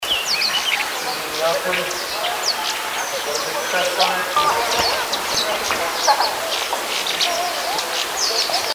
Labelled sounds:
Rufous-vented Yuhina (Yuhina occipitalis)
- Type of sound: call
- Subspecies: occipitalis
- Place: Lamperi Royal Botanical Park, Bhutan
- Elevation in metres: 2800
- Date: 2012-11-06 14:30
- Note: A large group of Yuhinas and Red-billed Leiothrix here moving about the foliage at the edge of the gardens